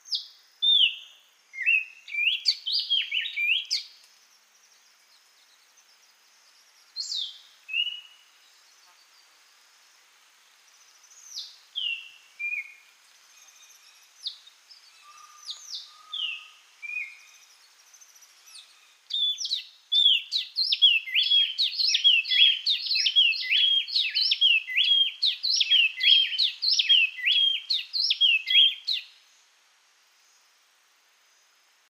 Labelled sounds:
Fawn-breasted Wren (Cantorchilus guarayanus)